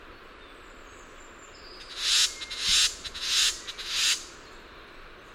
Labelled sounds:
Rufous-naped Bellbird (Aleadryas rufinucha)
- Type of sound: call
- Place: nr German Camp, Syoubri, Arfak Mountains, Indonesia
- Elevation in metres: 2200
- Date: 2017-09-13 11:00